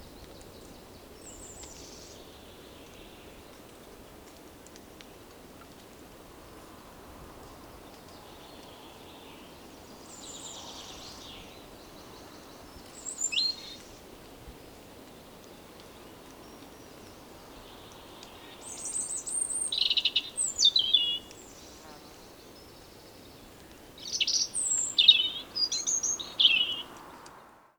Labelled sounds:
European Robin (Erithacus rubecula)
- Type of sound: song